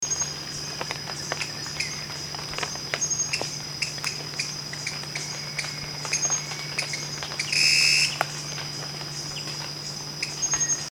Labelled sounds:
Snethlage's Tody-Tyrant (Hemitriccus minor)
- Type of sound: call, song
- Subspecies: minor
- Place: Parauapebas, Pará, Brazil
- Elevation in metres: 700
- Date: 2019-04-25 07:00